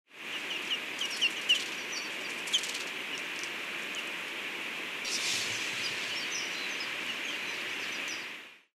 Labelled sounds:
Altai Accentor (Prunella himalayana)
- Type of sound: call
- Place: Chopta, Kedarnath NP, Uttarakhand, India
- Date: 2019-04-18 07:30
- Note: Faint calls of a large group feeding on a rocky flank